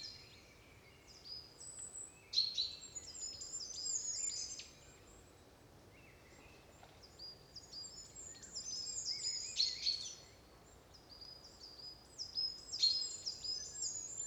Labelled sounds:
Common Chaffinch (Fringilla coelebs)
- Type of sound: call